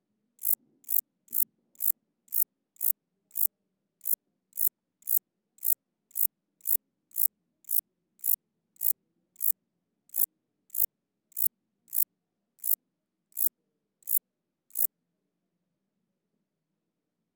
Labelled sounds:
Basque Bush-cricket (Zeuneriana abbreviata)
- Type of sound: calling song
- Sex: male
- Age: adult
- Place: (Pyrénées Atlantiques) Buzy, Tourbiere d’ Ourte et Serruse, 8-VIII-2020 – loc 1, France
- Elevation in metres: 368
- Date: 2020-08-09 00:56
- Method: studio recording